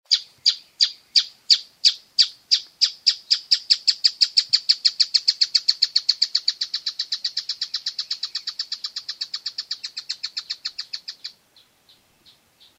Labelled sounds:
Rock Tapaculo (Scytalopus petrophilus)
- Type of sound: song
- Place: Reserva de Vida Silvestre da Serra de São José, Prados, Minas Gerais, Brazil
- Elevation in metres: 1173
- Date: 2015-08-28 09:10